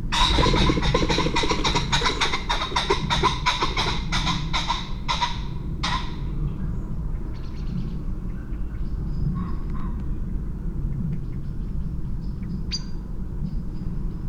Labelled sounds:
Common Pheasant (Phasianus colchicus)